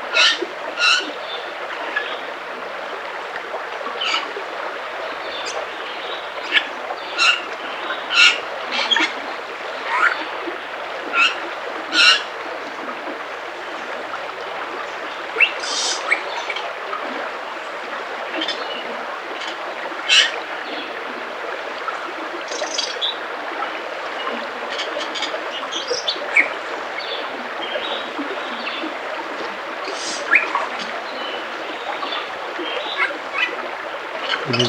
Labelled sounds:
Yellow-rumped Cacique (Cacicus cela)
- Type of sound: call